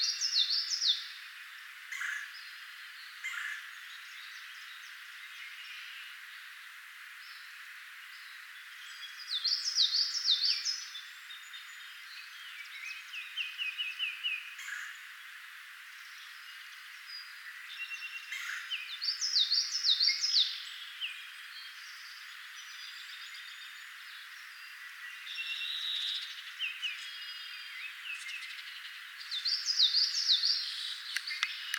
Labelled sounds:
Common Yellowthroat (Geothlypis trichas)
- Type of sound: song